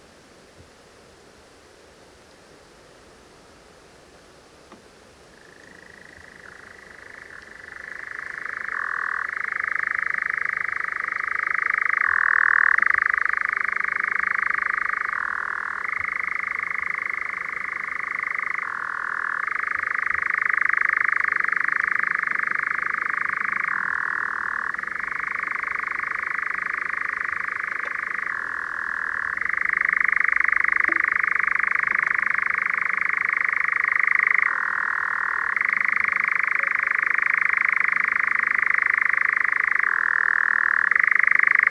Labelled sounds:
European Nightjar (Caprimulgus europaeus)
- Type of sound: song
- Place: Parc naturel régional du Luberon (near Lagarde-d'Apt), Vaucluse, Provence-Alpes-Côte d'Azur, France
- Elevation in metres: 1100
- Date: 2021-06-14 22:30